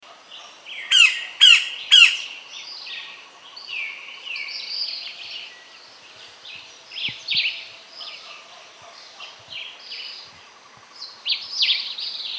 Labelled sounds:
Fernandina's Flicker (Colaptes fernandinae)
- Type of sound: call
- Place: Hacienda Cortina, La Guira NP, Pinar del Río, Cuba
- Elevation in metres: 120
- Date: 2015-04-09